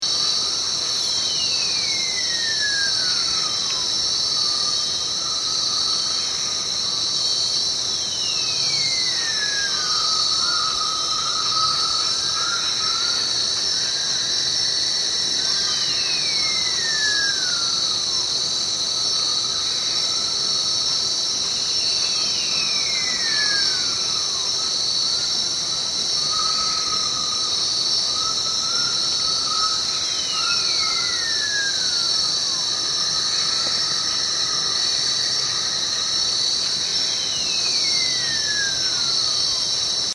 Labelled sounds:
Wattled Curassow (Crax globulosa)
- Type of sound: call
- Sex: male
- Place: Río Negro, Beni, Beni, Bolivia
- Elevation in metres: 150
- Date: 2001-08-26 6:15
- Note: Along a small stream in Varzea forest 10 km east of Rio Beni